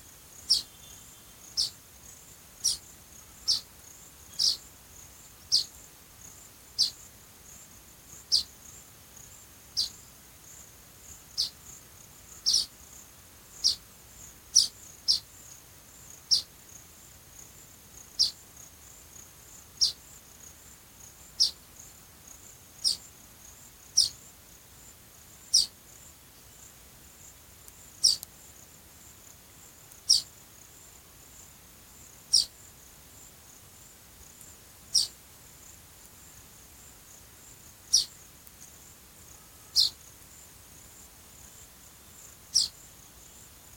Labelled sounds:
Streaked Weaver (Ploceus manyar)